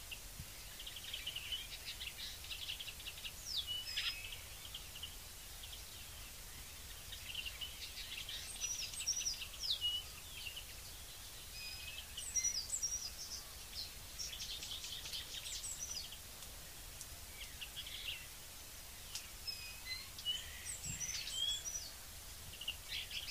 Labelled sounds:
Common Linnet (Linaria cannabina)